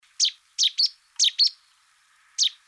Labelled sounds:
Cetti's Warbler (Cettia cetti)
- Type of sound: song
- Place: Saint-Symphorien-sur-Saône, Côte-d'Or, Burgundy, France
- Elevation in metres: 180
- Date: 1983-04-19 19:00